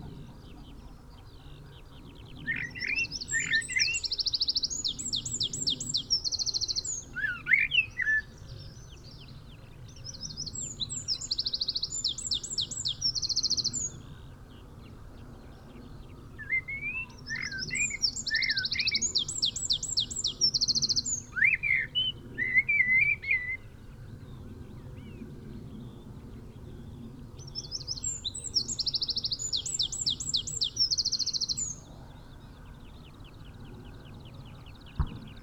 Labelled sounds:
Common Blackbird (Turdus merula)
- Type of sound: song